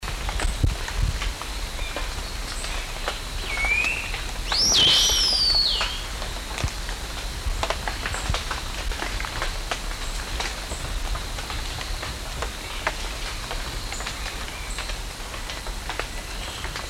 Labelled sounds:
Dusky Piha (Lipaugus fuscocinereus)
- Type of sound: song
- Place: Hacienda Las Cruces (Area La Ceja), Toche, Municipio Ibague, Tolima, Colombia
- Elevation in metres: 2500
- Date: 1998-06-20 15:00
- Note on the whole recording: Lek